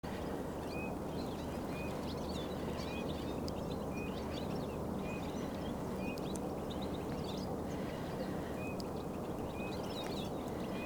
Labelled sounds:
Eurasian Bullfinch (Pyrrhula pyrrhula)
- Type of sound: call
- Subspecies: ssp
- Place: Cheboksary, gorod Cheboksary, Республика Чувашская - Чувашия, Russian Federation
- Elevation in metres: 190
- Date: 2018-01-19 09:30